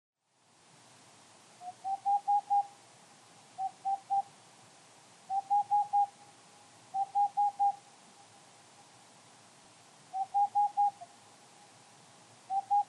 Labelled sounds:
Boreal Owl (Aegolius funereus)
- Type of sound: song
- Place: Ettingsand, Östervåla area, Uppland, Sweden
- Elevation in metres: 60
- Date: 2013-03-25 20:00